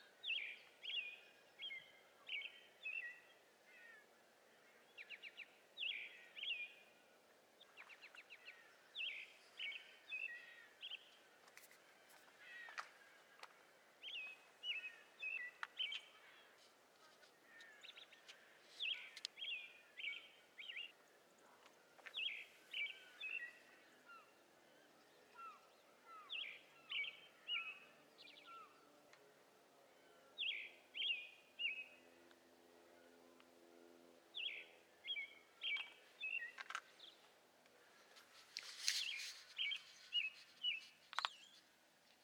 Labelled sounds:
American Robin (Turdus migratorius)
- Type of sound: song
- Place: Loveland, Larimer County, Colorado, United States
- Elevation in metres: 1500
- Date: 2016-04-06 08:30
- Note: Residential neighborhood adjacent to a Great Plains reservoir. Recording edited and spliced for clarity and to remove interfering sounds